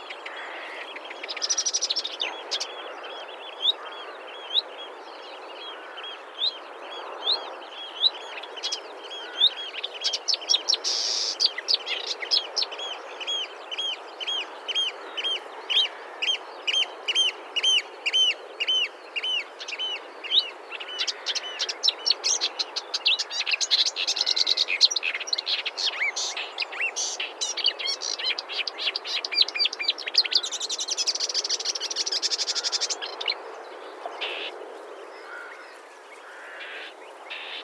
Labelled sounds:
Marsh Warbler (Acrocephalus palustris)
- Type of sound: song